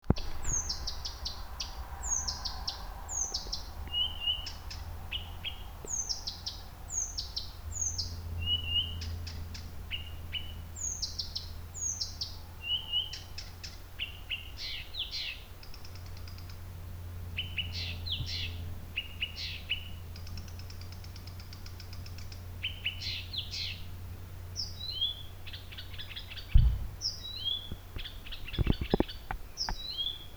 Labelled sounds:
Blyth's Reed Warbler (Acrocephalus dumetorum)
- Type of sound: song
- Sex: male
- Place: Ragglanda Flygfält, Jönköping Municipality, Jönköpings län, Sweden
- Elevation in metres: 150
- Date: 2020-06-13 23:30
- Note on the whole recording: 1/2 uploads of this bird. not modified